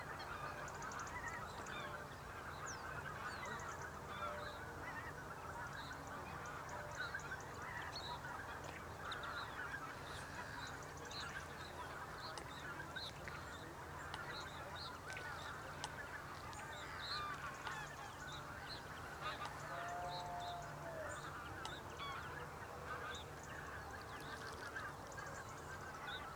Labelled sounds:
Common Reed Bunting (Emberiza schoeniclus)
- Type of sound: flight call
- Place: Wijk bij Duurstede, Wijk bij Duurstede, Utrecht, Netherlands
- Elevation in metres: 4
- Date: 2022-10-30 9:32
- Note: Small group passing on autumn migration